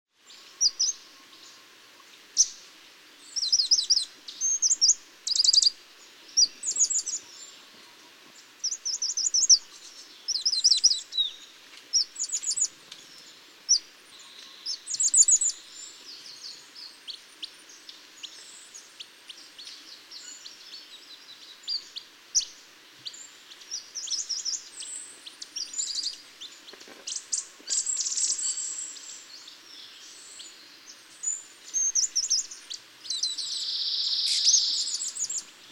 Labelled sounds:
Yellow-bellied Fantail (Chelidorhynx hypoxanthus)
- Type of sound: call
- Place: Eagle Nest, Lama camp area, Arrunachal Pradesh, India
- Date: 2018-03-30 09:30